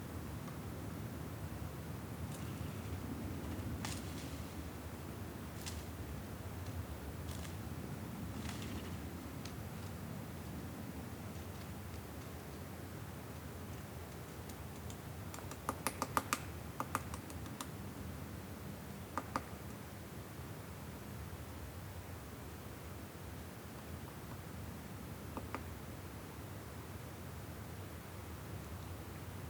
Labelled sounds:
Great Spotted Woodpecker (Dendrocopos major)
- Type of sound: foraging sound